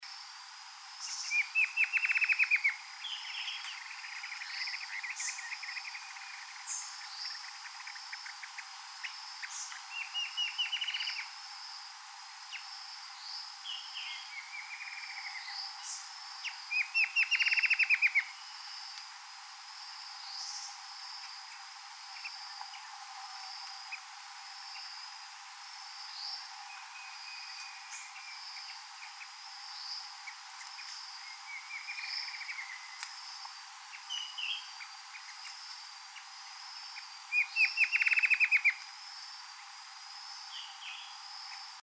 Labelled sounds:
Rufous-margined Antwren (Herpsilochmus rufimarginatus)
- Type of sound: song
- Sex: female, male
- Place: Piraí, Piraí, Rio de Janeiro, Brazil
- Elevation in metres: 380
- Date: 2018-06-06 07:30